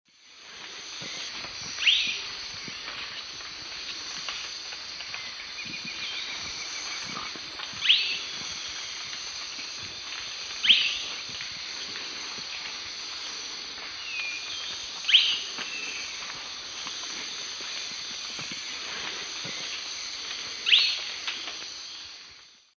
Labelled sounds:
Ash-throated Gnateater (Conopophaga peruviana)
- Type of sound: song, song(?)
- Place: Orellana: 'Tiputini Biodiversity Station', Ecuador
- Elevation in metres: 235
- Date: 1999-01-12